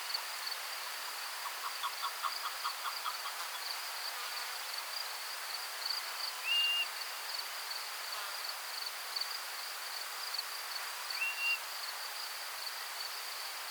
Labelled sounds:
Ferruginous Hawk (Buteo regalis)
- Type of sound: call
- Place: Big Butter Creek Lane, Morrow County, Oregon, United States
- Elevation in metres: 440
- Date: 2022-06-15 13:58